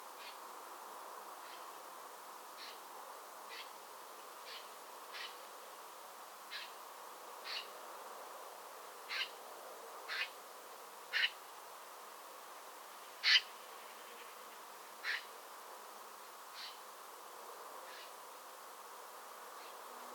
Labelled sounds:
Common Snipe (Gallinago gallinago)
- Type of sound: nocturnal flight call
- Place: Ireland, Cork, County Cork
- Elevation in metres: 160
- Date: 2020-10-27 20:00